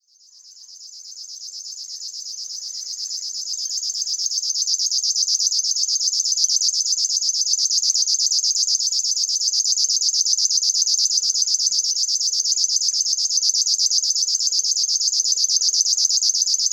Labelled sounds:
River Warbler (Locustella fluviatilis)
- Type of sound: song
- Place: Koewacht, Terneuzen, Zeeland, Netherlands
- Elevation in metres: 0
- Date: 2021-06-09 06:05